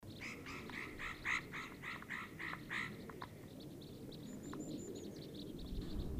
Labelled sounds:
Red Crossbill (Loxia curvirostra)
- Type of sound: call
- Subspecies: curvirostra
- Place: above Marlstein, Faltegartenköpfl, Stubaier Alpen, Tirol, Austria
- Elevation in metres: 1850
- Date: 2011-02-24 13:37
- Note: call from group in flight